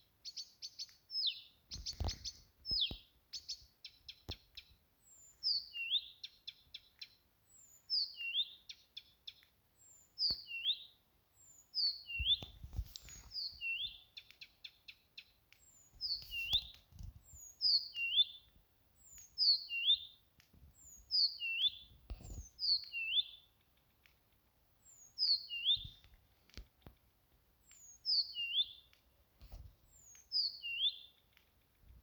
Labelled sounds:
Blyth's Reed Warbler (Acrocephalus dumetorum)
- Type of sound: song